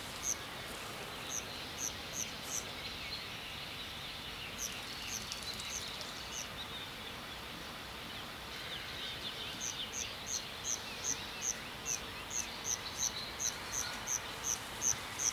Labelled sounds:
Svercacheta siamensis
- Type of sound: calling song